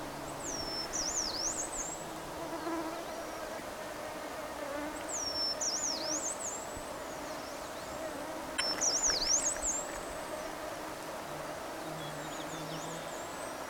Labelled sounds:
Yellow-browed Warbler (Phylloscopus inornatus)
- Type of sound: song